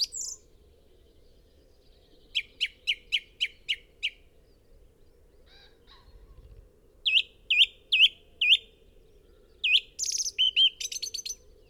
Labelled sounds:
Song Thrush (Turdus philomelos)
- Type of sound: song